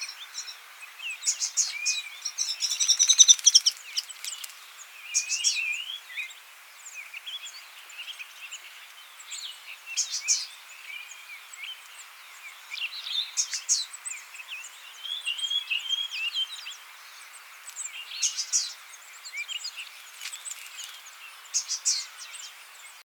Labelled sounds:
Southern Double-collared Sunbird (Cinnyris chalybeus)
- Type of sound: call